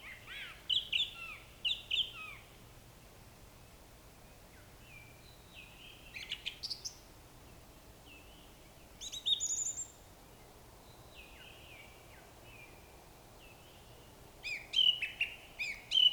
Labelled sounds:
Song Thrush (Turdus philomelos)
- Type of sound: song